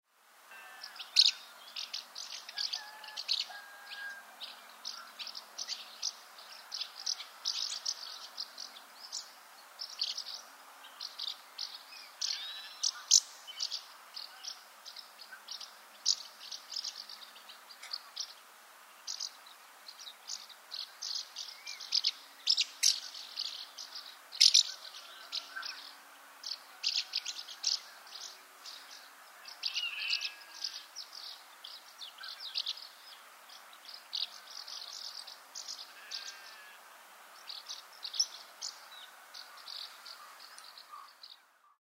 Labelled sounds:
Common House Martin (Delichon urbicum)
- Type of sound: flight call
- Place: Drooggemaakte Grote Polder, Stompwijk, ZH, Netherlands
- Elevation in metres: -5
- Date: 2012-08-12 06:50
- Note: A group of c. 25 passing by while foraging over meadowland, coming from the direction of a colony. . [52.092, 4.454]